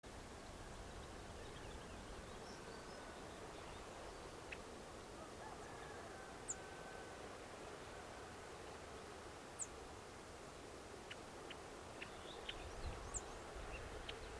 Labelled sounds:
Rock Bunting (Emberiza cia)
- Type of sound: call, song
- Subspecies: prageri
- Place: Lerik, Ardabil Province, Azerbaijan
- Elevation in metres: 2200
- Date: 2019-04-10 07:30